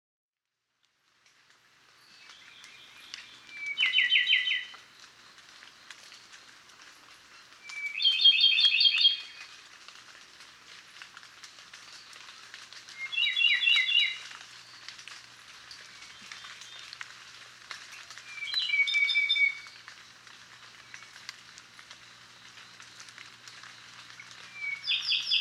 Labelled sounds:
Ryukyu Robin (Larvivora komadori)
- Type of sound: song
- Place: Amami National forest, north part of Amami, Japan
- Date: 2015-05-29 17:30